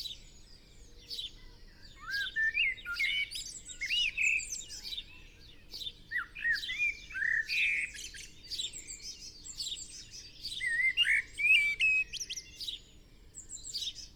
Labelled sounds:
Common Blackbird (Turdus merula)
- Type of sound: song